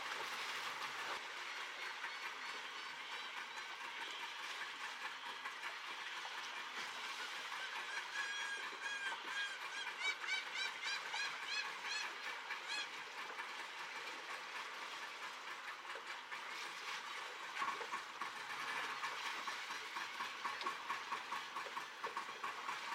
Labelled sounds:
Belcher's Gull (Larus belcheri)
- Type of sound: song
- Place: Pucusana, Lima Region, Peru
- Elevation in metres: 0
- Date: 2017-01-21 08:30